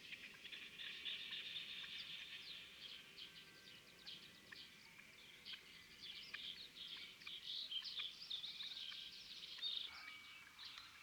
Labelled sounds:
Rock Partridge (Alectoris graeca)
- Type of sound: song